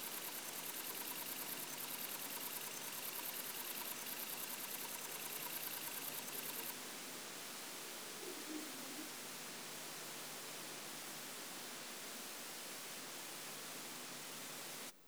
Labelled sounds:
Anelytra symfioma
- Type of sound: calling song